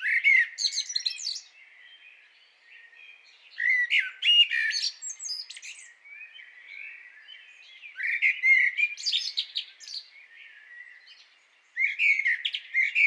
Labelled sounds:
Common Blackbird (Turdus merula)
- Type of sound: song